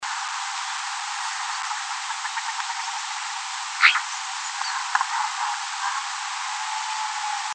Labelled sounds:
Eurasian Magpie (Pica pica)
- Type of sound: call
- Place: Harden Quarries, Penistone, South Yorkshire, England, United Kingdom
- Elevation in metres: 400
- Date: 2014-09-21 08:28
- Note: Call heard five or six times, with gaps of six to nine seconds in between, but the bird remained invisible, and incompetence led to us failing to identify it at the time